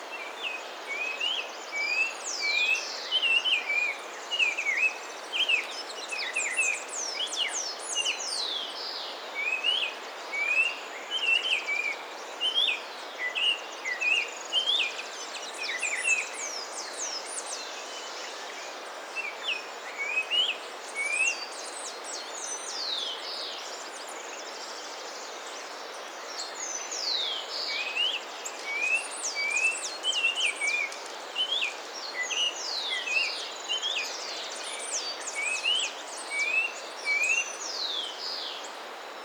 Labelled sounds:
Black-billed Thrush (Turdus ignobilis)
- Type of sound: song
- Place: Ukuku Rural Lodge, Juntas, Ibague, Tolima, Colombia @ (4.5585, -75.3275), Colombia
- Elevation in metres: 1900
- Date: 2020-07-15 05:30